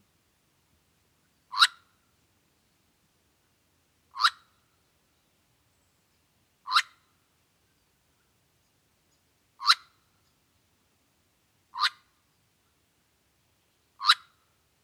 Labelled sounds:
Little Wattlebird (Anthochaera chrysoptera)
- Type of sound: call